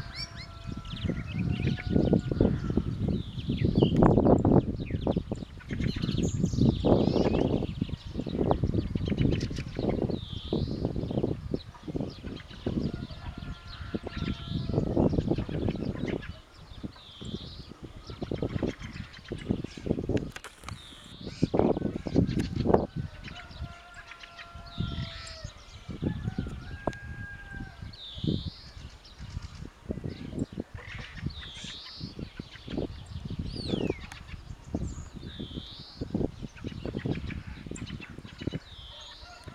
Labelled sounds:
Fieldfare (Turdus pilaris)
- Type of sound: call